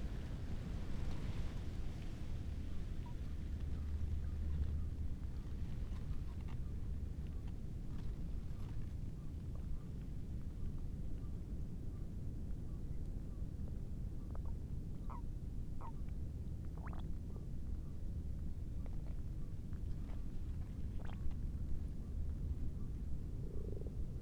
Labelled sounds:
Common Frog (Rana temporaria)
- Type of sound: advertisement call